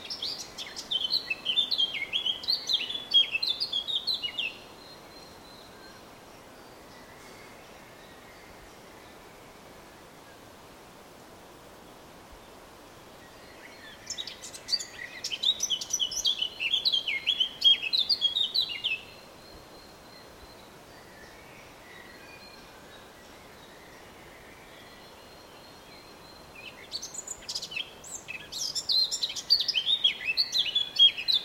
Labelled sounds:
Eurasian Blackcap (Sylvia atricapilla)